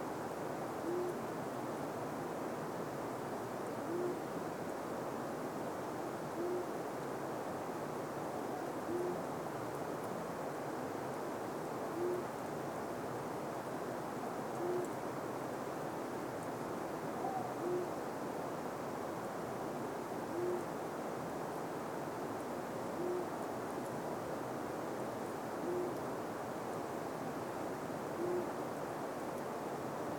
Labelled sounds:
Long-eared Owl (Asio otus)
- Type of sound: song